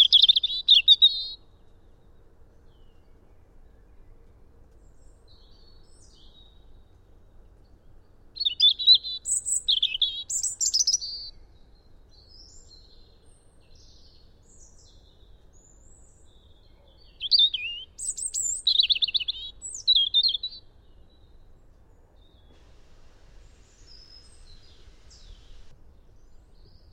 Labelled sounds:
European Robin (Erithacus rubecula)
- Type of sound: song